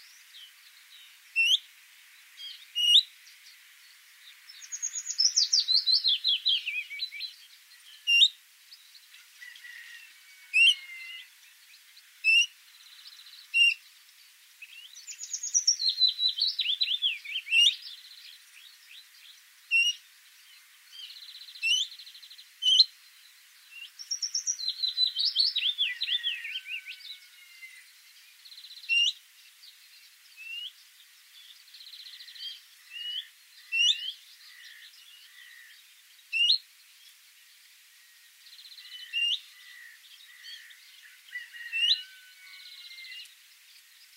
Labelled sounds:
Willow Warbler (Phylloscopus trochilus)